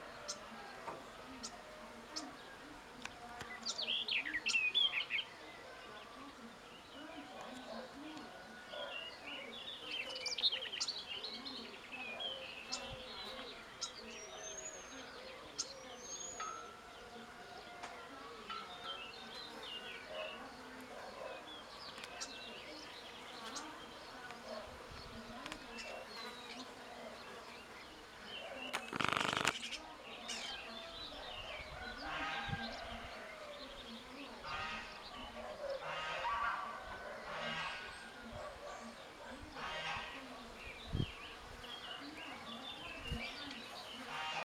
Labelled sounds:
Garden Warbler (Sylvia borin)
- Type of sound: song